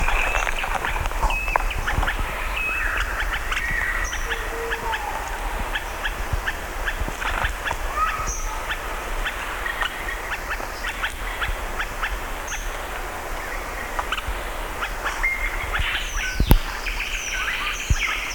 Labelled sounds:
Scarlet-backed Woodpecker (Veniliornis callonotus)
- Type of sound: call
- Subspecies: major
- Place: Jorupe Reserve, east of Macara, Loja, Ecuador
- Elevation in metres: 600
- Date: 1996-11-18
- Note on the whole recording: Group of 3 or 4